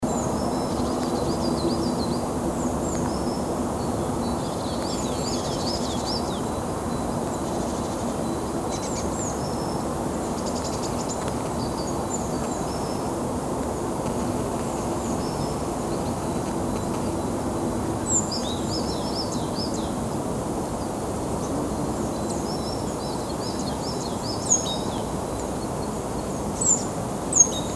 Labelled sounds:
Great Tit (Parus major)
- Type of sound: call, song
- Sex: male
- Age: adult
- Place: Biryulevskiy Dendropark (near Moskva), Moskva, Moscow, Russian Federation
- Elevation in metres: 190
- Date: 2020-03-20 11:30